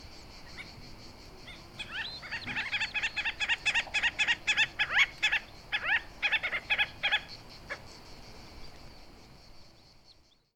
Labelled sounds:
Gull-billed Tern (Gelochelidon nilotica)
- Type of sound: flight call
- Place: Arrondissement d'Arles (near Arles), Bouches-du-Rhône, Provence-Alpes-Côte d'Azur, France
- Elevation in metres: 0
- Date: 2021-08-05 15:00